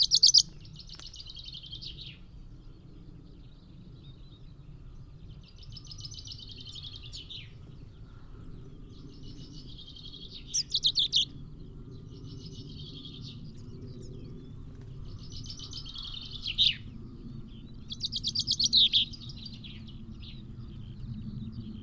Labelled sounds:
Common Chaffinch (Fringilla coelebs)
- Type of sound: call, song
- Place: Ryedale District (near West Heslerton), North Yorkshire, England, United Kingdom
- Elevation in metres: 150
- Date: 2018-02-21 07:38